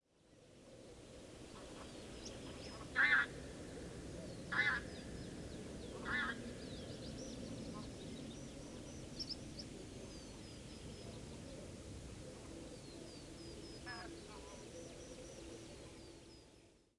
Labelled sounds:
Tundra Bean Goose (Anser serrirostris)
- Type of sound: flight call
- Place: Kuningaküla, Alutaguse Rural Municipality, Ida-Viru County, Estonia
- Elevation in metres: 40
- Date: 2023-05-01 04:00